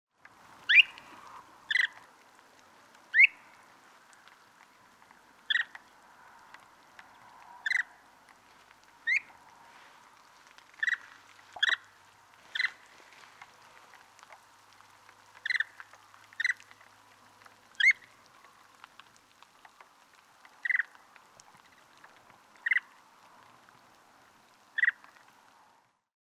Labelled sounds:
Lesser Sand Plover (Charadrius mongolus)